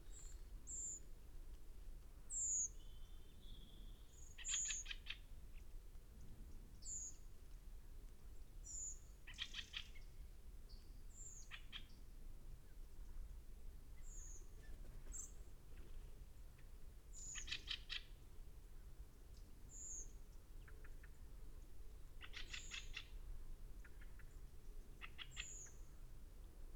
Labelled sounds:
Fieldfare (Turdus pilaris)
- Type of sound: call